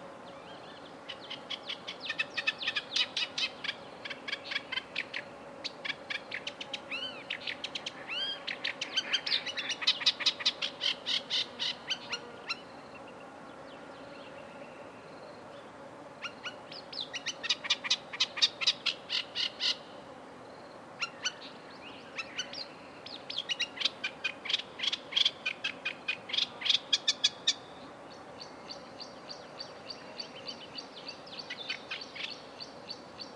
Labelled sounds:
African Reed Warbler (Acrocephalus baeticatus)
- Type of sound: song